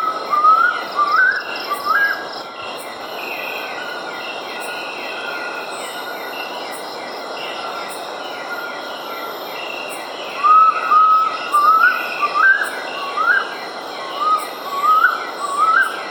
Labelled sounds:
Oriental Bay Owl (Phodilus badius)
- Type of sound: song